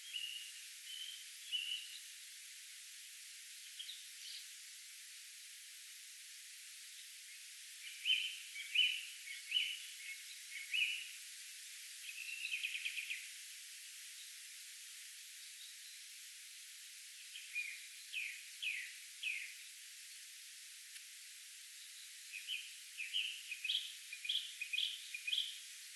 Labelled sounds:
Song Thrush (Turdus philomelos)
- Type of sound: song